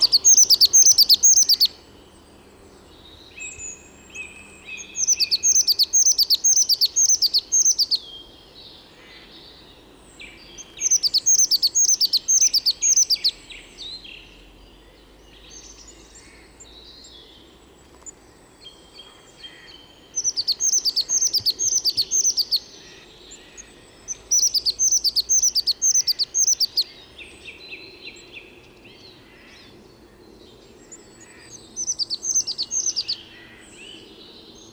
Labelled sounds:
European Crested Tit (Lophophanes cristatus)
- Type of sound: song